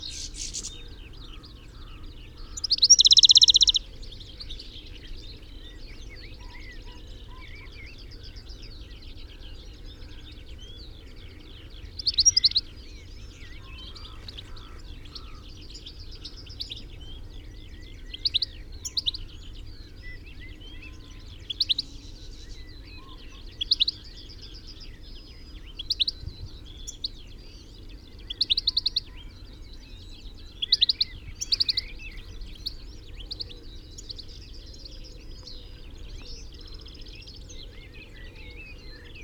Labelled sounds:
European Goldfinch (Carduelis carduelis)
- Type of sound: call, song
- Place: Ryedale District (near Helperthorpe), North Yorkshire, England, United Kingdom
- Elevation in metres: 80
- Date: 2010-05-22 06:31